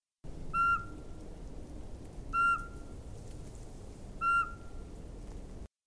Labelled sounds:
Eurasian Pygmy Owl (Glaucidium passerinum)
- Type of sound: song
- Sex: male
- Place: Zollernalbkreis (near Haigerloch), Tübingen, Baden-Württemberg, Germany
- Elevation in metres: 550
- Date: 2015-01-27 14:30